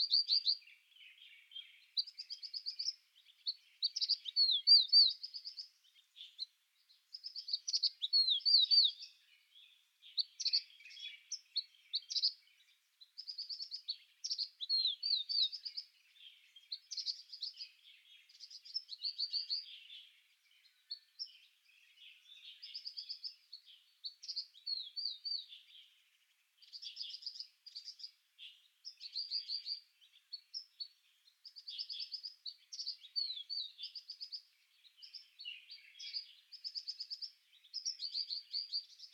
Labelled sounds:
Vinous-throated Parrotbill (Sinosuthora webbiana)